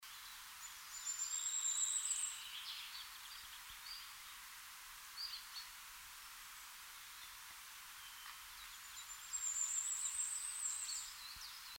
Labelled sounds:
Common Firecrest (Regulus ignicapilla)
- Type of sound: song
- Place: Tatzelwurm trail, Oberbayern, Bayern, Germany
- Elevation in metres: 800
- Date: 2017-05-18 08:00